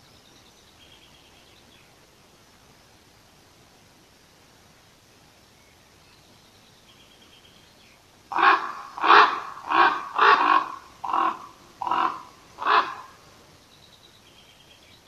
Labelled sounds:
Northern Raven (Corvus corax)
- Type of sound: call